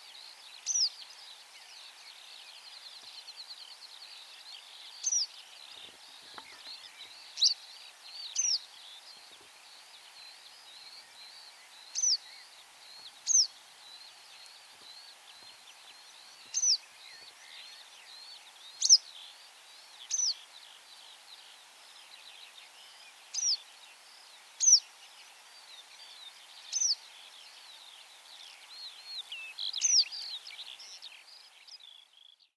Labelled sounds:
Western Yellow Wagtail (Motacilla flava)